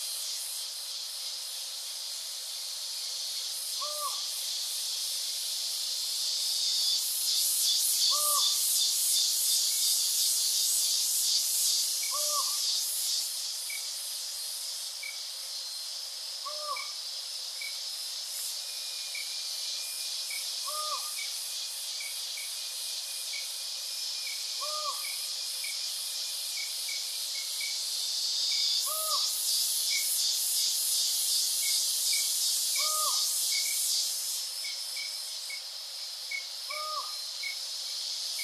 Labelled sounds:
Collared Forest Falcon (Micrastur semitorquatus)
- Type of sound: song
- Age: adult
- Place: Barbalha, Ceará, Brazil
- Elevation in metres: 950
- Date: 2020-12-30 18:00